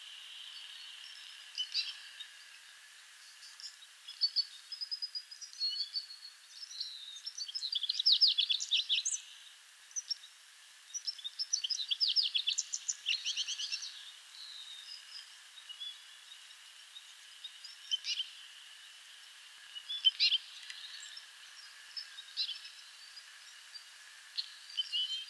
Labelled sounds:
Lawrence's Goldfinch (Spinus lawrencei)